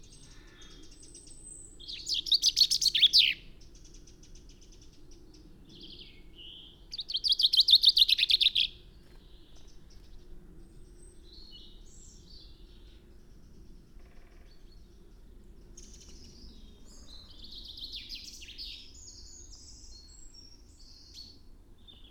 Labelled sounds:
Common Chaffinch (Fringilla coelebs)
- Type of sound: song